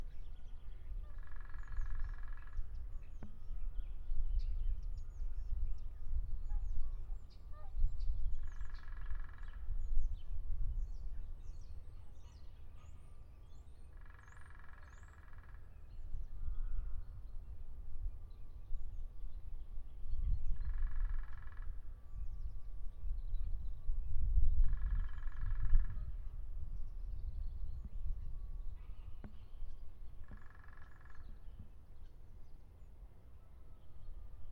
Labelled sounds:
Lesser Spotted Woodpecker (Dryobates minor)
- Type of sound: drumming
- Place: Geesbrug, Coevorden, Drenthe, Netherlands
- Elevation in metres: 10
- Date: 2018-03-21 11:00